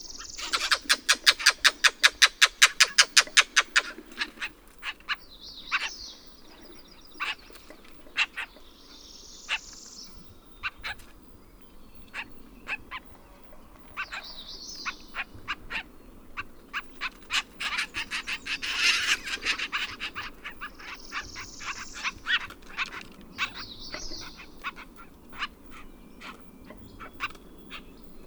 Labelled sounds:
Canada Jay (Perisoreus canadensis)
- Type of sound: call